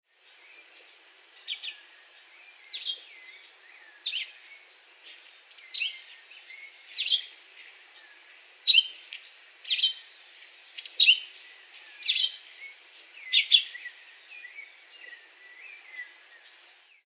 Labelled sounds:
Lemon-rumped Tanager (Ramphocelus icteronotus)
- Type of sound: call
- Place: Mindo, Pichincha, Ecuador
- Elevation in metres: 1200
- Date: 2013-12-05 07:10